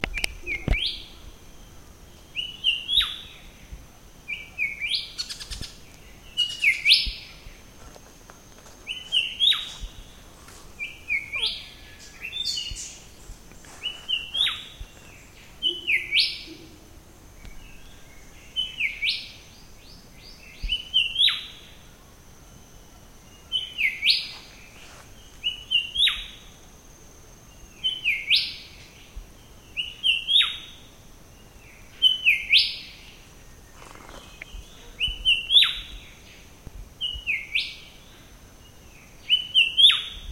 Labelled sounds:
Fiji Whistler (Pachycephala vitiensis)
- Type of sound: song
- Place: Colo-y-Suva, Fiji
- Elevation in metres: 170
- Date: 2010-08-22